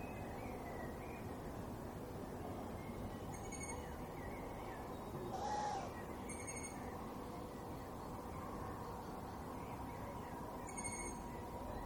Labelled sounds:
Long-eared Owl (Asio otus)